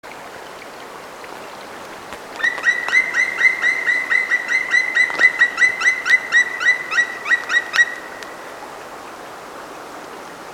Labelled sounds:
Black Woodpecker (Dryocopus martius)
- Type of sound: flight call, song
- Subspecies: martius
- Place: Zvenigovskiy rayon, Respublika Mariy El, Russian Federation
- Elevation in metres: 80
- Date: 2015-03-14 08:00